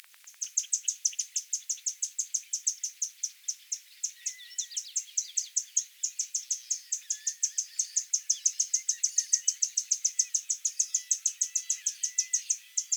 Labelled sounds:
Verdin (Auriparus flaviceps)
- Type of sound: call
- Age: juvenile
- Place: Paredones, Ahome, Sinaloa, Mexico
- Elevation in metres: 0
- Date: 2020-07-06 07:00